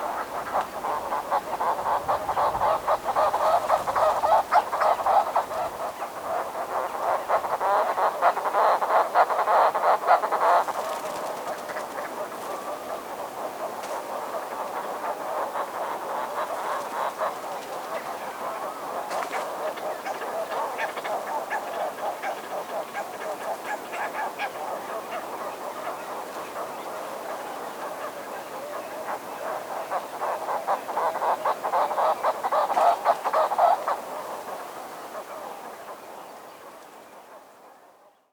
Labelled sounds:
Broad-billed Prion (Pachyptila vittata)
- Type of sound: song